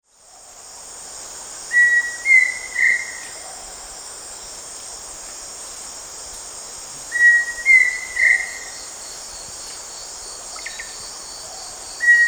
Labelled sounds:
Pheasant Cuckoo (Dromococcyx phasianellus)
- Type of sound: song
- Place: Pantiacolla Lodge, Madre de Dios, Peru
- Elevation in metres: 400
- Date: 2011-10-08 16:41
- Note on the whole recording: After playback. About 4 m. off ground in river edge forest dominated by Cecropias with lots of Guadua bamboo in understory